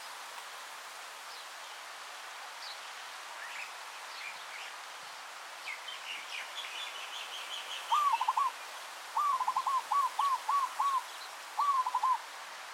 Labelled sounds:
Zebra Dove (Geopelia striata)